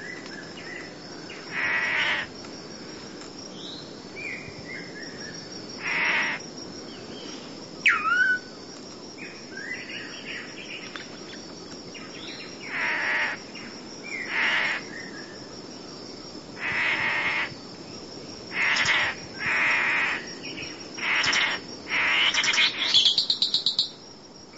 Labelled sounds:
Blue Manakin (Chiroxiphia caudata)
- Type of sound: call